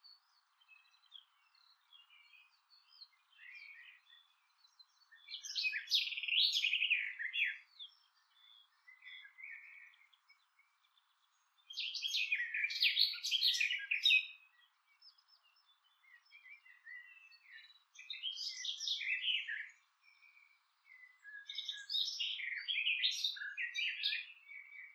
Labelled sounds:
Garden Warbler (Sylvia borin)
- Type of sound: song